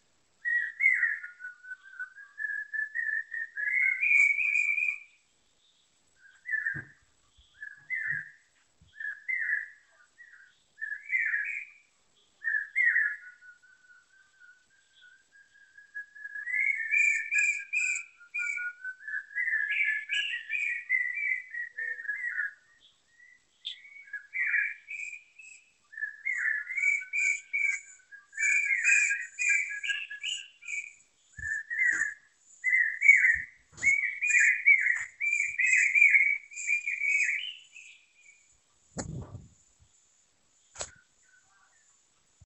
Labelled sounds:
Common Hawk-Cuckoo (Hierococcyx varius)
- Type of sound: call